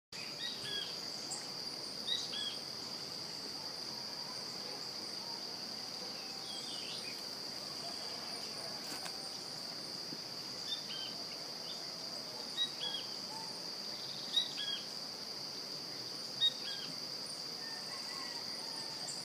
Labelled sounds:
Stripe-breasted Spinetail (Synallaxis cinnamomea)
- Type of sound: call
- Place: Vereda Las Mesitas, Guayabal de Síquima, Cundinamarca, Colombia
- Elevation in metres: 1600
- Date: 2016-12-31 08:09